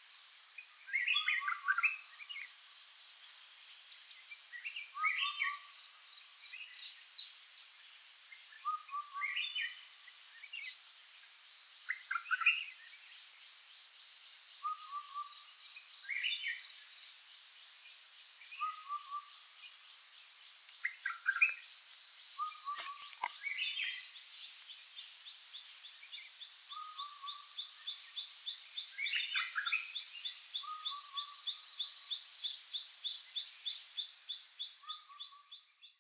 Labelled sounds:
Blyth's Leaf Warbler (Phylloscopus reguloides)
- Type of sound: song